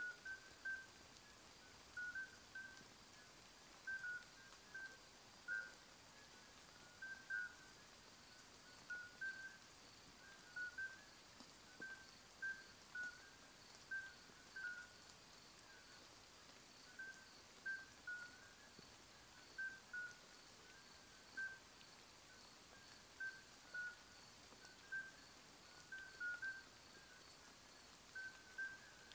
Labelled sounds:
Iberian Midwife Toad (Alytes cisternasii)
- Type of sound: advertisement call